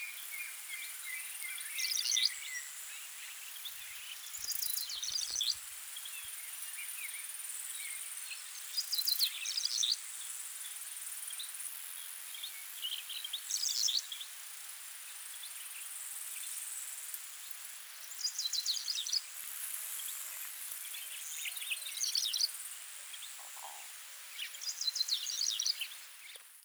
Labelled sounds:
Sun Lark (Galerida modesta)
- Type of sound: song